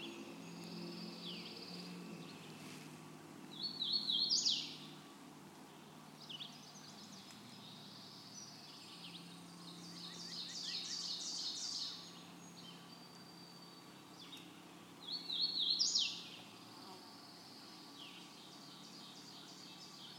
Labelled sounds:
Magnolia Warbler (Setophaga magnolia)
- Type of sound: song